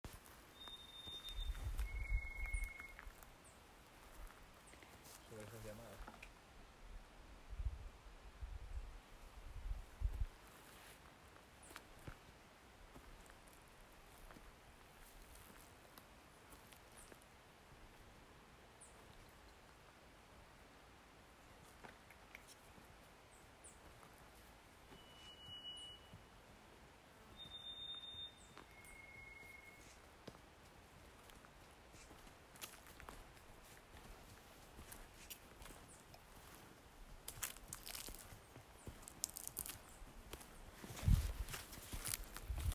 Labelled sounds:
Rufous-throated Solitaire (Myadestes genibarbis)
- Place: Mata Grande, Dominican Republic
- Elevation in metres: 400
- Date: 2021-01-24 15:30
- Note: Sin filtros. Tomada al bajar por La Loma del Oro a distintas alturas